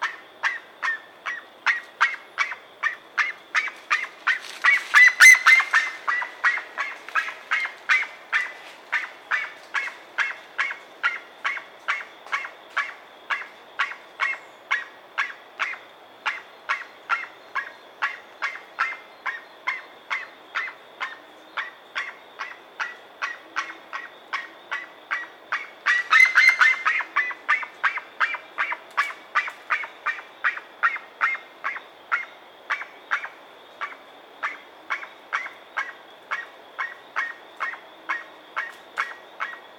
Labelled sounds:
Cauca Guan (Penelope perspicax)
- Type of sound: call